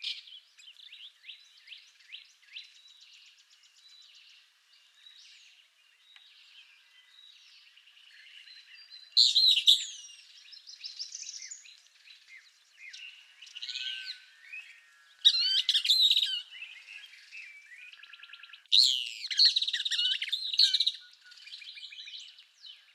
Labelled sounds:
Thick-billed Kingbird (Tyrannus crassirostris)
- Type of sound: call